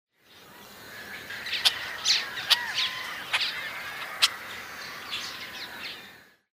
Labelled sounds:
Tricolored Blackbird (Agelaius tricolor)
- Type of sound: call
- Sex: female
- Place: Jacumba Hot Springs, pond and marsh, San Diego County, California, United States
- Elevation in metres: 850
- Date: 2015-04-28 12:39
- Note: perched in tree by colony, juvenile calls in background